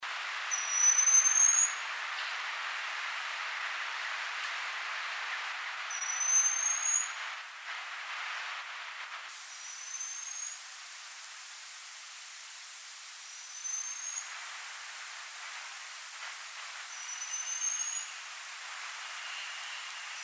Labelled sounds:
Black-streaked Puffbird (Malacoptila fulvogularis)
- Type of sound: call, song
- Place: Parque Nacional Podocarpus, sector Rio Bombuscaro, Zamora-Chinchipe, Ecuador
- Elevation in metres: 1050
- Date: 2004-01-22 08:30
- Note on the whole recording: Response to playback (with playback given between cuts) from a bird on a steep hillside between 1-7m up. The more complex vocalizations were agitated response to playback. Part of the first series of songs suffered from cable problems with the mic